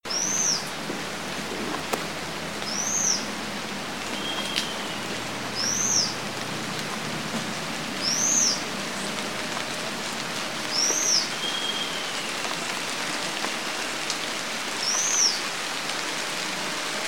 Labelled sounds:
Slaty-backed Chat-Tyrant (Ochthoeca cinnamomeiventris)
- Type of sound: call
- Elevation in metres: 2100
- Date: 2017-11-10 16:30